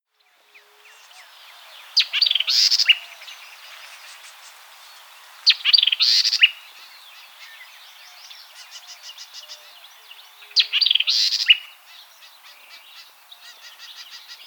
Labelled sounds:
White-eyed Vireo (Vireo griseus)
- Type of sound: call, song
- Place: Texas: Kinney County; 26.1 km NE Brackettville, Miguel Canyon, United States
- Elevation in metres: 415
- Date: 2015-05-07 08:00
- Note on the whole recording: sparse oak forest; Field Number: TX2015 JRS 27